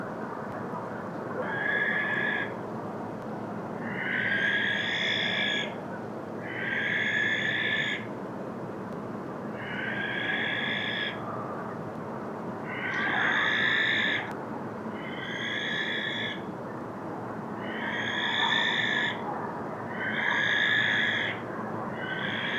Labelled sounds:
Western Barn Owl (Tyto alba)
- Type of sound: nocturnal flight call, song
- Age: adult
- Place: Aldergrove, Antrim And Newtownabbey, Ireland
- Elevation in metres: 50
- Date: 2020-02-12 19:20
- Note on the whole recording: Sex uncertain but believe it to have been a male doing a territory mate calling flight